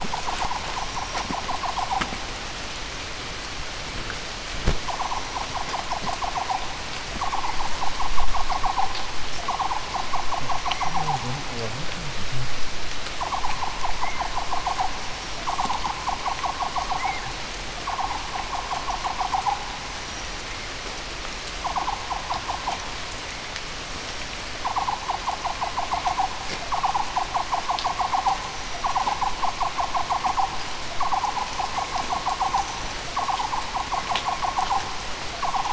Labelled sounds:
Chinese Barbet (Psilopogon faber)
- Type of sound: song
- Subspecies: sini
- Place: Emei Feng, Fujian, China
- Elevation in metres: 950
- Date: 2017-04-27 10:30